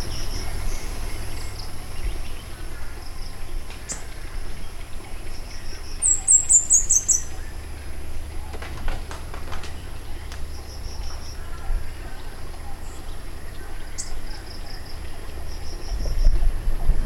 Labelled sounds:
Orange-bellied Flowerpecker (Dicaeum trigonostigma)
- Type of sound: call